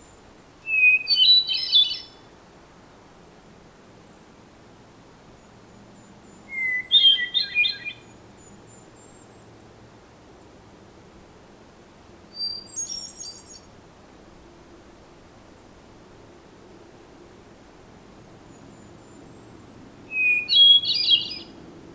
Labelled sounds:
Hermit Thrush (Catharus guttatus)
- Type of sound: song